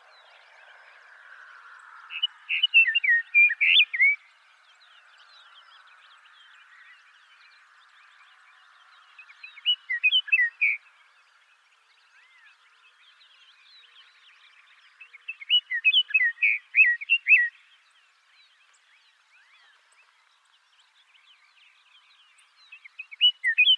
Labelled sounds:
Scott's Oriole (Icterus parisorum)
- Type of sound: dawn song